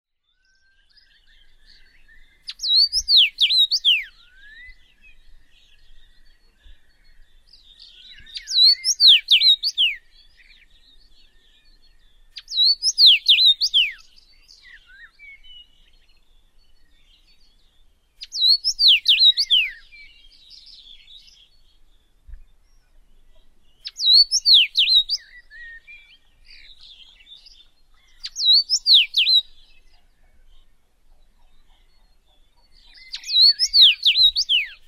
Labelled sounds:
Common Rosefinch (Carpodacus erythrinus)
- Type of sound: song
- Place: Sutlepa Meri, Noarootsi Parish, Lääne maakond, Estonia
- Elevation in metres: 5
- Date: 2010-05-28 16:03
- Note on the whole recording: Territorial song of an adult male high in Fraxinus in open meadow